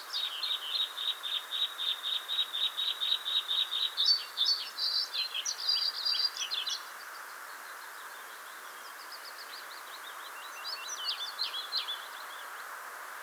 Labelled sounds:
Bluethroat (Luscinia svecica)
- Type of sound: song